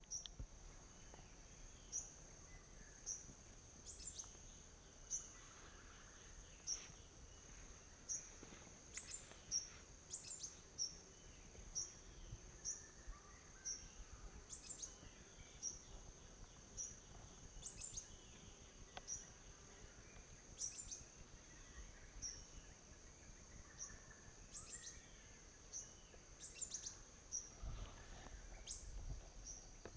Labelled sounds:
Crimson Sunbird (Aethopyga siparaja)
- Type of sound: call
- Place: Boeng Char, Sambour, Kratié Province, Cambodia
- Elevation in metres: 60
- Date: 2018-05-14 09:00